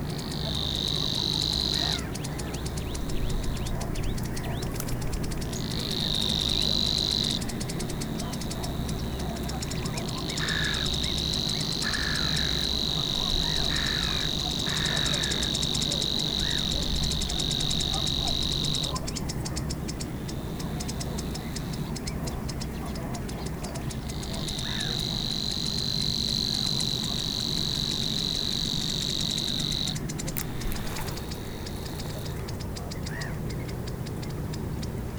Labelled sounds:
Savi's Warbler (Locustella luscinioides)
- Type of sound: song